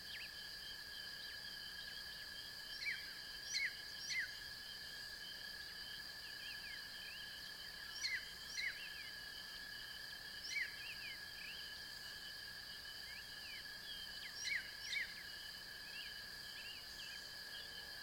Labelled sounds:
Great Thrush (Turdus fuscater)
- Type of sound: song